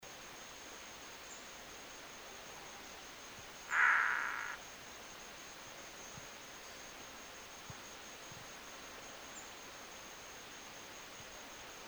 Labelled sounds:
Barred Antshrike (Thamnophilus doliatus)
- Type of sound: call, song
- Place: Rio Bravo Research Area, Orange Walk Dist., Belize
- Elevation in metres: 100
- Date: 1994-02-18
- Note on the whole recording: Natural calls, then song of male